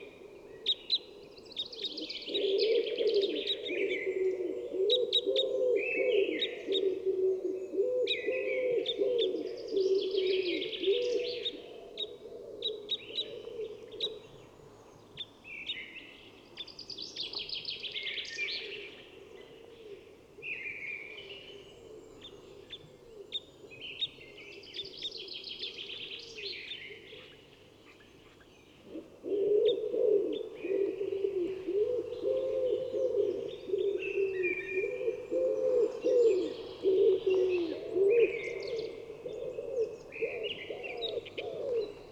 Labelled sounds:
Common Wood Pigeon (Columba palumbus)
- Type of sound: song
- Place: Grande-Rivière Château, Jura, Bourgogne-Franche-Comté, France
- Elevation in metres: 1100
- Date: 2021-04-05 07:00